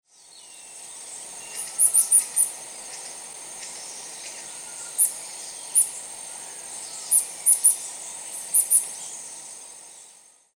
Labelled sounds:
Scarlet-breasted Dacnis (Dacnis berlepschi)
- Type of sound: call
- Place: Esmeraldas: Playa de Oro, village and vicinity, Río Santiago, Ecuador
- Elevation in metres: 60
- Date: 1996-08-25
- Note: Moore et al. 2013: Bird Sounds of Ecuador DVD Pair foraging. Edited